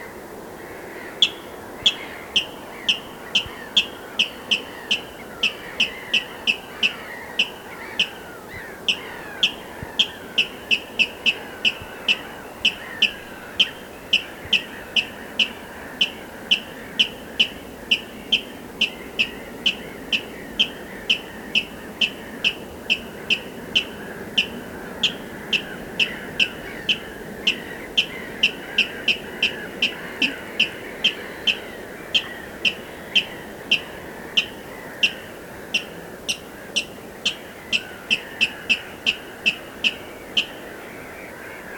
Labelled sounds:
Water Rail (Rallus aquaticus)
- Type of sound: song
- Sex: male
- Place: Kyrkbytjärn, Falun, Sweden
- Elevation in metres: 110
- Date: 2020-05-11 23:00
- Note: Calm late dusk. Clear sky. 3 Centigrade . HP 100Hz 12 dB/oct